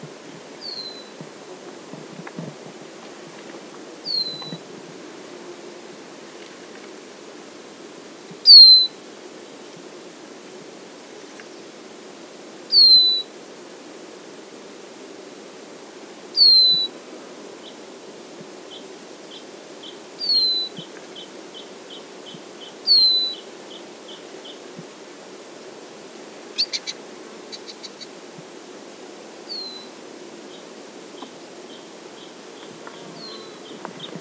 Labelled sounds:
Lesser Goldfinch (Spinus psaltria)
- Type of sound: call
- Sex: male
- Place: San Dimas Canyon, San Gabriel Mountains, Los Angeles County, California, United States
- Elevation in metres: 440
- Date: 2019-08-11 12:06
- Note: Recorded at a range of about five meters using a Sony PCM-M10, Sennheiser ME62, and a Telinga 22 inch parabola hand-held. Habitat: canyon with chaparral. Near a riparian corridor